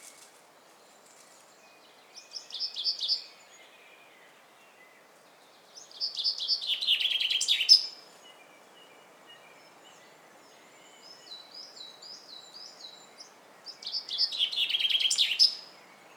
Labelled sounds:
Common Chaffinch (Fringilla coelebs)